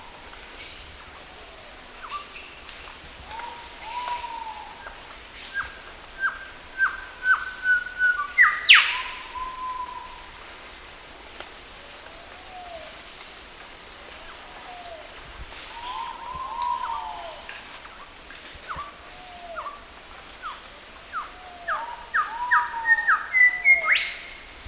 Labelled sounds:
Black-chinned Whistler (Pachycephala mentalis)
- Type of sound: song
- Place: Weda, Central Halmahera, North Maluku, Indonesia
- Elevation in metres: 80
- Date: 2014-09-22 07:00